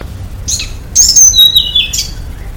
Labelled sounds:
Hainan Blue Flycatcher (Cyornis hainanus)
- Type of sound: song
- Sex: male
- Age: adult
- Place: Hong Kong, China
- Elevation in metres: 200
- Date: 2022-04-30 10:30